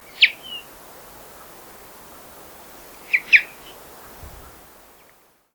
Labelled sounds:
Common Chaffinch (Fringilla coelebs)
- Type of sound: flight call
- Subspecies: moreletti
- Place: Sete Cidades, São Miguel, Açores, Portugal
- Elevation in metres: 260
- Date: 2011-10-22 07:00